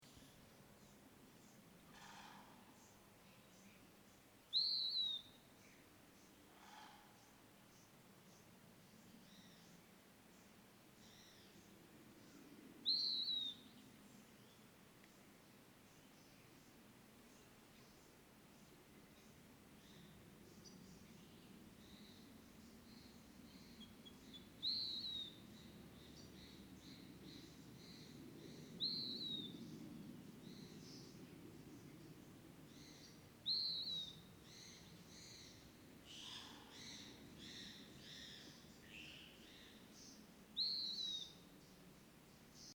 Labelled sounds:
Western Wood Pewee (Contopus sordidulus)
- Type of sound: song
- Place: Beluga--South Bog, Kenai Peninsula Borough, Alaska, United States
- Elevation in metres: 40
- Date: 2015-06-23 12:00